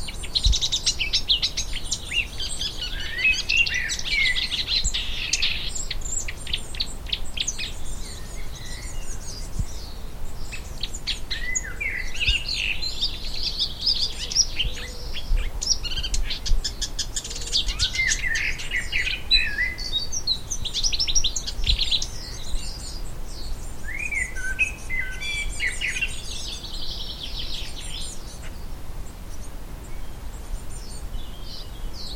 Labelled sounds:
Marsh Warbler (Acrocephalus palustris)
- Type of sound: song